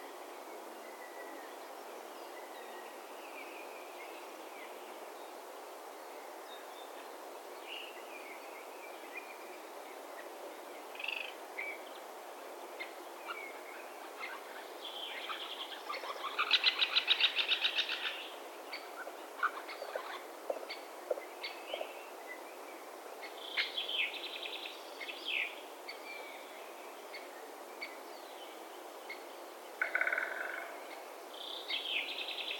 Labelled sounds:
Great Spotted Woodpecker (Dendrocopos major)